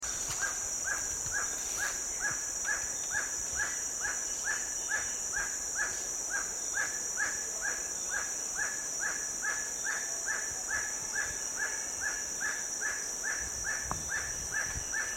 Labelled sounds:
Blue-throated Toucanet (Aulacorhynchus caeruleogularis)
- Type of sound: call
- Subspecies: cognatus
- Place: cloud forest at Pirre Camp, Cerro Pirre, Darien, Panama
- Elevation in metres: 1300
- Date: 2009-06-26 11:00
- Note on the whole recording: Probably a full species, Violet-throated Toucanet